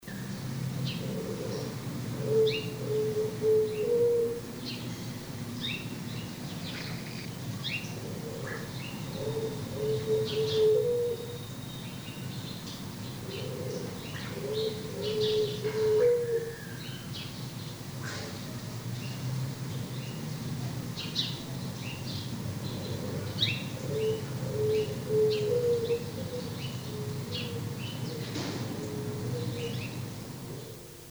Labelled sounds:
West Peruvian Dove (Zenaida meloda)
- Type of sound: song
- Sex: male
- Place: Lima: Lima city, Peru
- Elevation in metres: 50
- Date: 1983-08-02